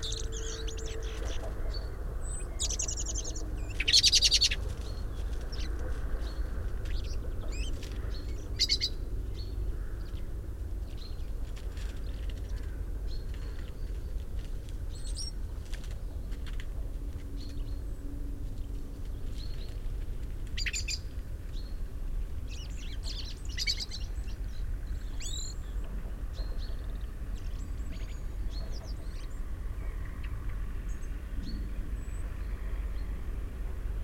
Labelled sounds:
Common Blackbird (Turdus merula)